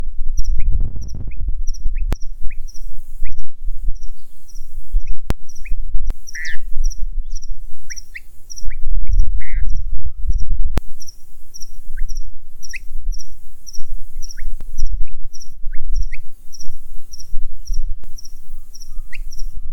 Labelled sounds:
Least Nighthawk (Chordeiles pusillus)
- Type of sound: alarm call, song
- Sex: female, male
- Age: adult
- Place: Santa Rita do Novo Destino, Goiás, Chácara Jayrson, Brazil
- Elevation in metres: 500
- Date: 2021-01-07 5:27
- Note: Ao me aproximar do ninho eles ficaram me rodeando e vocalizando